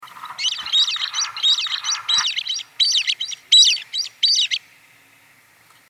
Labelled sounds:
Moorland Francolin (Scleroptila psilolaema)
- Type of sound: song
- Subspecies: psilolaema
- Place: Sanetti Plateau, Bale Mnts, Oromia, Ethiopia
- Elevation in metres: 3900
- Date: 2015-12-15